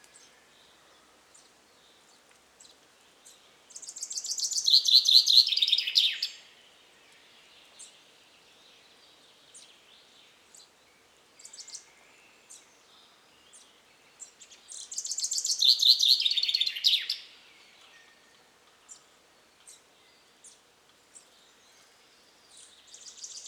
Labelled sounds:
Common Chaffinch (Fringilla coelebs)
- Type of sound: song